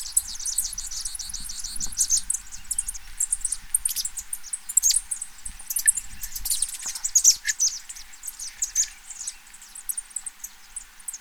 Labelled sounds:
Grassland Yellow Finch (Sicalis luteola)